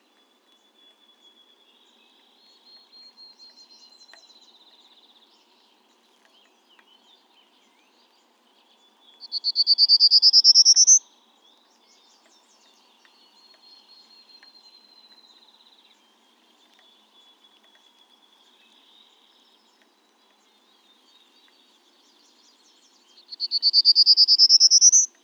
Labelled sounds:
Prairie Warbler (Setophaga discolor)
- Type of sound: song